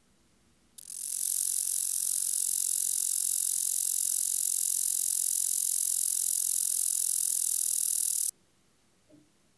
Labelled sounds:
Roesel’s Bush-cricket (Roeseliana roeselii)
- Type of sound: calling song
- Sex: male
- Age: adult
- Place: Susteren, near IJzerenbos, Netherlands
- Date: 1992-09-22
- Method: studio recording
- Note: op 0.50